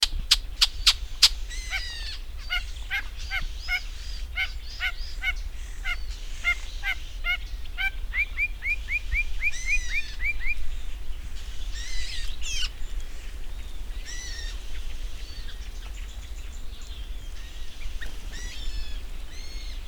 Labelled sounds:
Crested Drongo (Dicrurus forficatus)
- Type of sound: call, song
- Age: adult
- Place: Northeast Montagne des Français, Madagascar
- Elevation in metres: 140
- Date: 2021-06-21 12:45
- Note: Ratcheting call and song elements, including whistles. Vocally extremely variable species